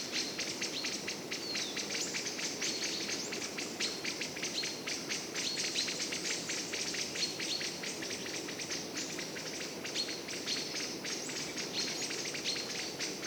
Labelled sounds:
Common Blackbird (Turdus merula)
- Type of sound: call